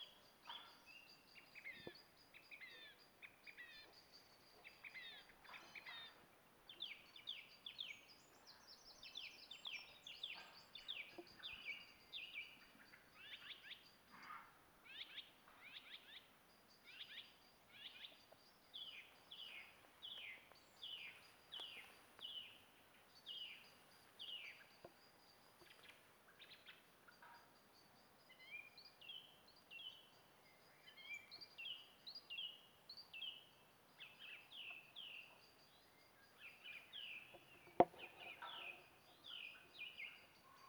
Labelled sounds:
Song Thrush (Turdus philomelos)
- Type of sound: song